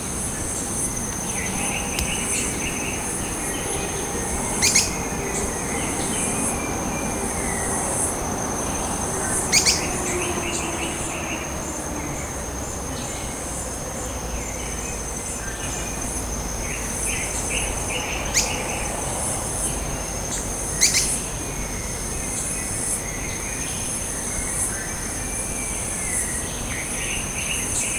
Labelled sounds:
White-throated Spadebill (Platyrinchus mystaceus)
- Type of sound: call